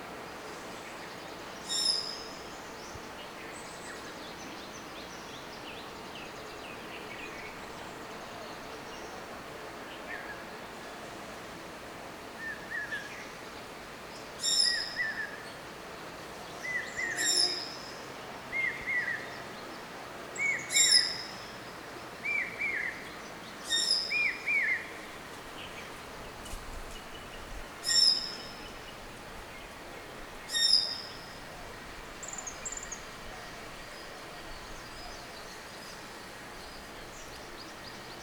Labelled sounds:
Southern Hill Myna (Gracula indica)
- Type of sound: call
- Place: Ella, Badulla, Uva Province, Sri Lanka
- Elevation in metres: 950
- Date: 2015-01-18 07:00
- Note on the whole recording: distant calls, by river